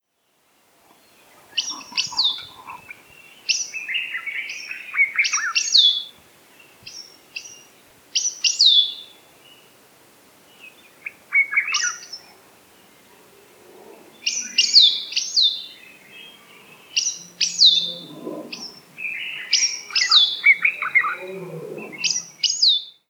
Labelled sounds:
Kurrichane Thrush (Turdus libonyana)
- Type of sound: call
- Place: Rustenburg, Bojanala, North West, South Africa
- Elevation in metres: 1500
- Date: 2019-04-25 06:00
- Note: Bird calling before sunrise